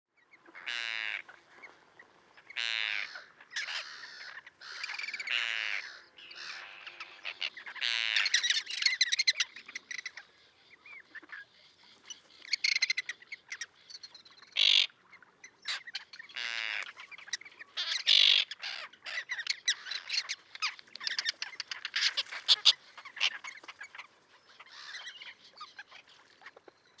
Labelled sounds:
Common Tern (Sterna hirundo)
- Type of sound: alarm call
- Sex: male
- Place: Enebågsudden, Brevik, Västergötland, Sweden
- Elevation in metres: 90
- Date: 2017-07-19 18:14